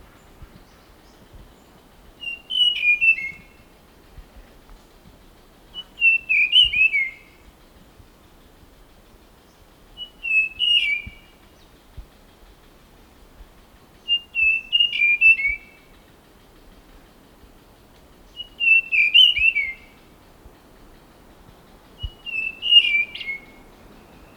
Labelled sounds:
Olive-flanked Ground Robin (Cossypha anomala)
- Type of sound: song